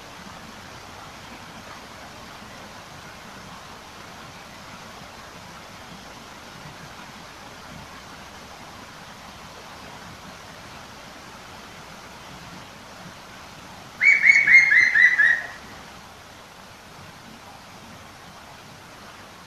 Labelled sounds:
European Green Woodpecker (Picus viridis)
- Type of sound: call